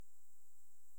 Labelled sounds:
Dark Bush-cricket (Pholidoptera griseoaptera)
- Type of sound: calling song
- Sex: male
- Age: adult
- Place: Vaals, Vijlen, Groenenweg, Netherlands
- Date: 2017-09-17 06:30